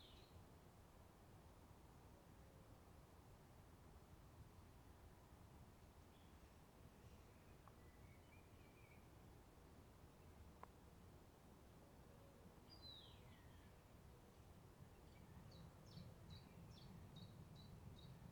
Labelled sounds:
Common Chiffchaff (Phylloscopus collybita)